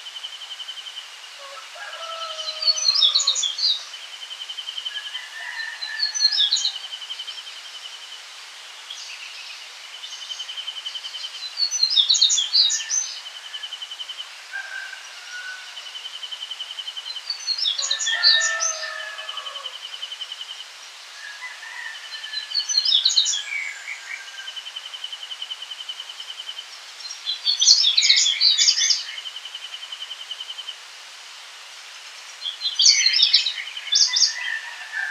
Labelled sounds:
Orange-billed Nightingale-Thrush (Catharus aurantiirostris)
- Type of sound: song
- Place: Finca Agroturistica Dulima, LLanitos, Ibague, Tolima, Colombia
- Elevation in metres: 1700
- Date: 2012-09-21 05:26